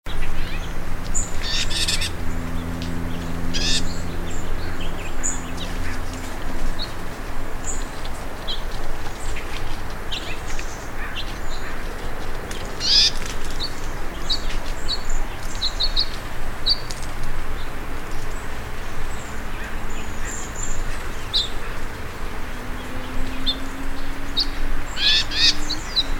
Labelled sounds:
Warbling Vireo (Vireo gilvus)
- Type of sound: call
- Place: Swan Lake, Victoria, Vancouver Island, BC, Canada
- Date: 2012-08-26 11:49